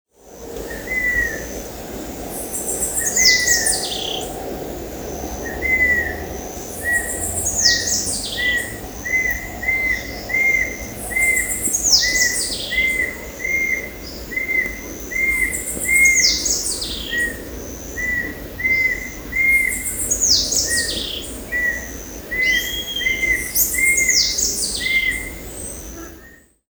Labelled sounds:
Cinnamon Attila (Attila cinnamomeus)
- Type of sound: call, song
- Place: Meerzorg, Meerzorg, Commewijne, Suriname
- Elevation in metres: 10
- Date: 2019-08-03 12:00